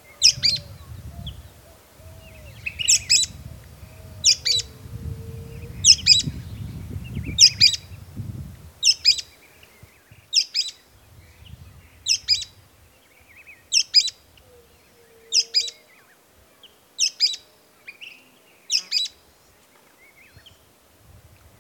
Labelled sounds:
Sooty-fronted Spinetail (Synallaxis frontalis)
- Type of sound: song